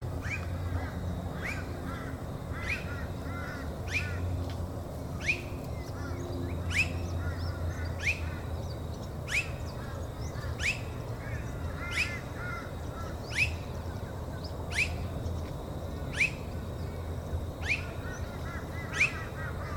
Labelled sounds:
Blue-faced Honeyeater (Entomyzon cyanotis)
- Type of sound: begging call
- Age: juvenile
- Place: Oxley Creek Common (near Rocklea), Brisbane City, Queensland, Australia
- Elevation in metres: 10
- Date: 2021-04-08 09:00
- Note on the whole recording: A well developed juvenile calling for and being fed by both parents. Minimal adjustment made to call via Audacity